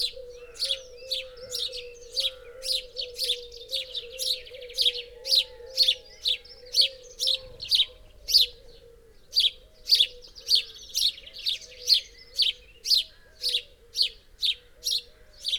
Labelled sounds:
House Sparrow (Passer domesticus)
- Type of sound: call
- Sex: male
- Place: Ryedale District (near Helperthorpe), North Yorkshire, England, United Kingdom
- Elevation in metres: 80
- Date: 2013-06-20 04:50
- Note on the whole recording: House sparrow calls soundscape ... not filtered ... open lavalier mics either side of a furry table tennis bat used as a baffle ... and chickens